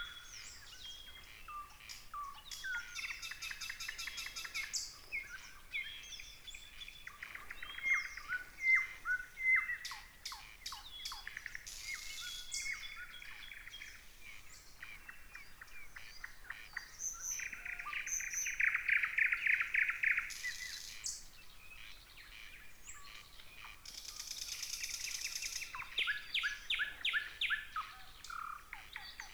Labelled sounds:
Thrush Nightingale (Luscinia luscinia)
- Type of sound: song